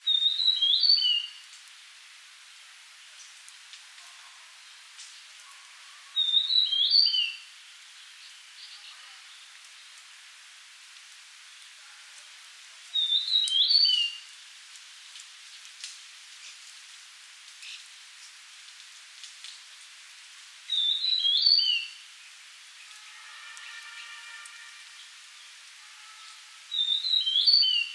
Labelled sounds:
Huet's Fulvetta (Alcippe hueti)
- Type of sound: song
- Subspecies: hueti
- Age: adult
- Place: Fuzhou Forest Park, Fuzhou, Fujian Province, China
- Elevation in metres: 70
- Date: 2012-05-05 10:30